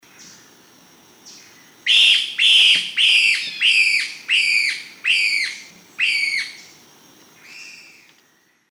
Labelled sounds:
Pale-browed Treehunter (Cichlocolaptes leucophrus)
- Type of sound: song
- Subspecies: leucophrus
- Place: Boa Nova, BA - wet forest, Brazil
- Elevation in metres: 825
- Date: 1999-05-11 09:53